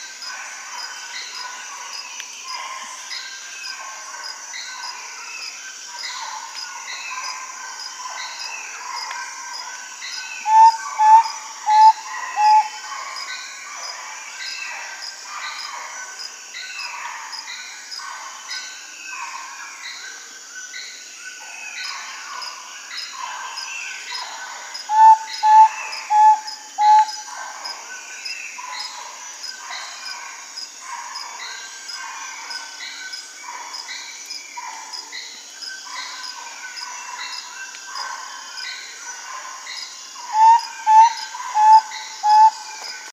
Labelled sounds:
Alta Floresta Antpitta (Hylopezus whittakeri)
- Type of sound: song